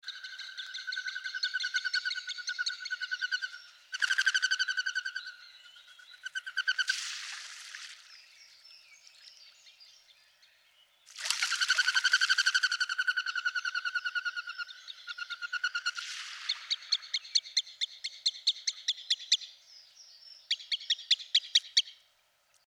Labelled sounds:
Common Goldeneye (Bucephala clangula)
- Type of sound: flight call
- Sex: male
- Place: Gåcksäter, Hudiksvall County, Gävleborgs län, Sweden
- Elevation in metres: 70
- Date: 2021-04-27 07:32
- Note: Telinga PRO + Zoom H1n